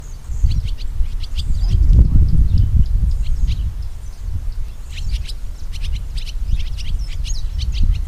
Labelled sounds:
Barn Swallow (Hirundo rustica)
- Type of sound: song
- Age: adult
- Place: Lixão de Firminópolis, State of Goiás, Brazil
- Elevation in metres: 700
- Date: 2024-02-12 9:12
- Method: in the hand